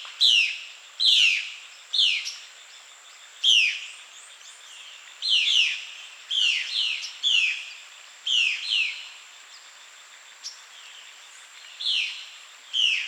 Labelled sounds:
Violaceous Jay (Cyanocorax violaceus)
- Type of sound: song